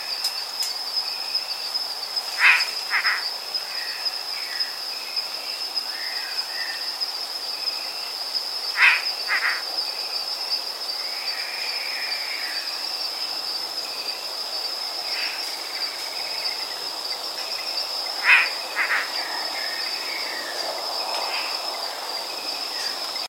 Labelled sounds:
Pale-bellied Tyrant-Manakin (Neopelma pallescens)
- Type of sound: lekking